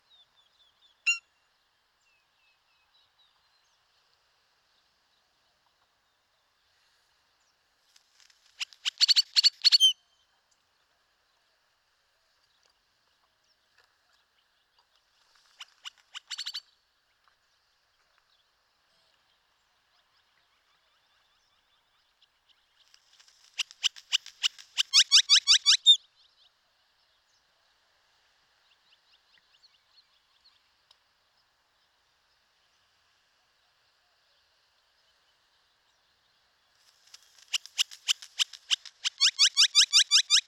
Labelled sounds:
Great-tailed Grackle (Quiscalus mexicanus)
- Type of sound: call, song
- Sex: male
- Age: adult
- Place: Cerca de Maviri, Ahome, Sinaloa, Mexico
- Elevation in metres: 0
- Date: 2020-07-03 08:30